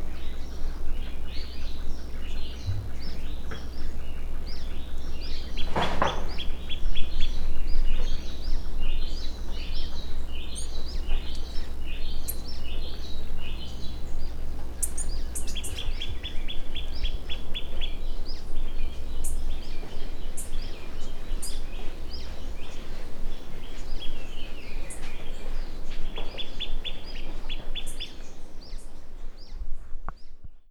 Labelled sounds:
Smoke-colored Pewee (Contopus fumigatus)
- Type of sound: call